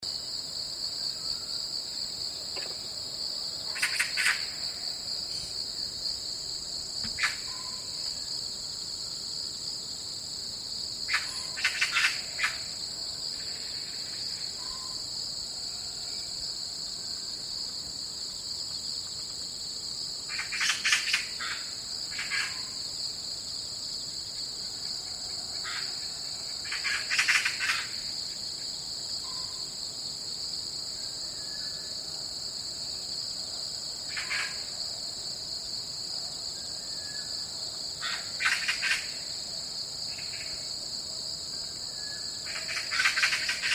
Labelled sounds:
Oriental Magpie (Pica serica)
- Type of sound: call
- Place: Pohang-si, Gyeongsangbuk-do, South Korea
- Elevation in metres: 50
- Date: 2014-09-10 07:00